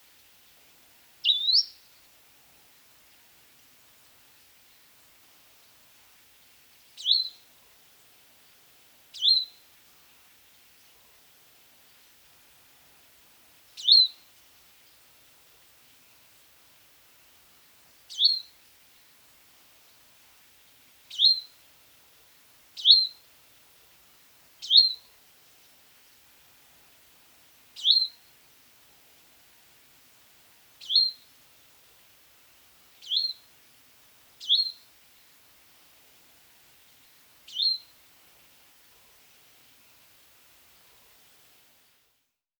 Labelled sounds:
Hutton's Vireo (Vireo huttoni)
- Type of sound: song